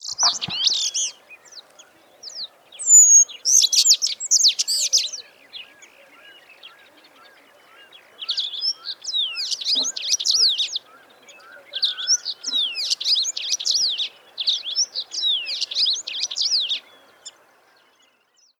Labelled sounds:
Shaft-tailed Whydah (Vidua regia)
- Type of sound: call
- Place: Klerksdorp, Southern DC, North West, South Africa
- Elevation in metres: 1400
- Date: 2019-04-27 07:30
- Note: Male (with tail already lost), calling to females